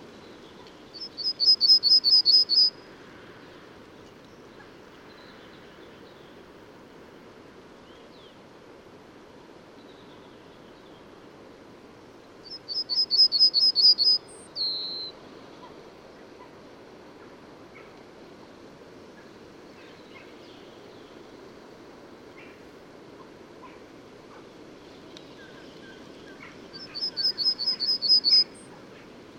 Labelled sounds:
Pine Bunting (Emberiza leucocephalos)
- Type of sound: song